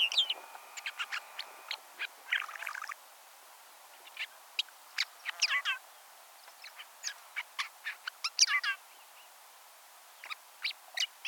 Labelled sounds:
Banded Martin (Neophedina cincta)
- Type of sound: song